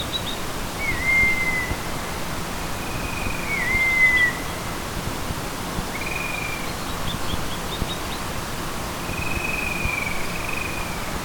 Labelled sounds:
Fan-tailed Cuckoo (Cacomantis flabelliformis)
- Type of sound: song